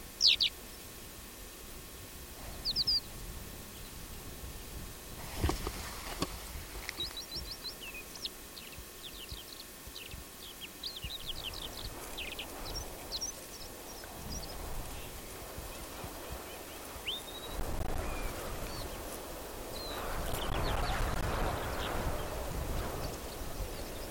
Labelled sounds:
Asian Short-toed Lark (Alaudala cheleensis)
- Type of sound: song